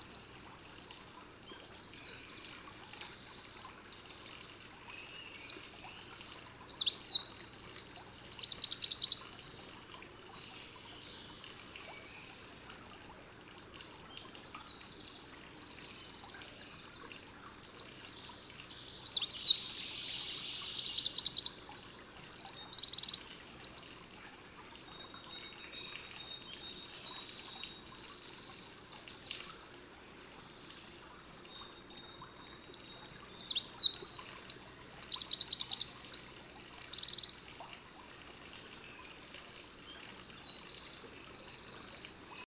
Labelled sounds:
Eurasian Wren (Troglodytes troglodytes)
- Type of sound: song